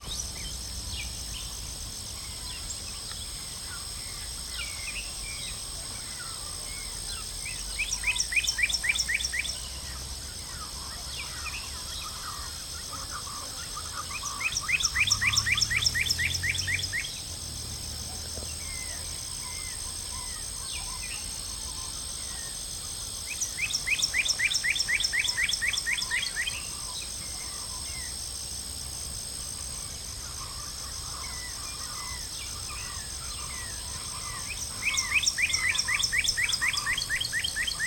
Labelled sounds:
Northern Cardinal (Cardinalis cardinalis)
- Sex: male
- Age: adult
- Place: Laguna del Castillo, Xalapa, Ver., Mexico
- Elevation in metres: 1100
- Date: 2023-06-04 09:30
- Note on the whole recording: A male callin or singing in the middle of a small tree